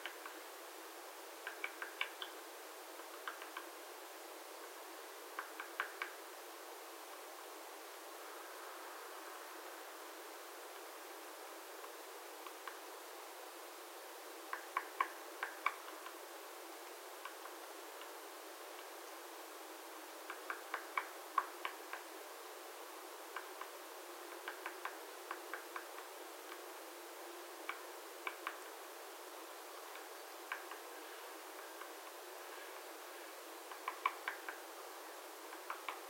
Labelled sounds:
Great Spotted Woodpecker (Dendrocopos major)
- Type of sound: drumming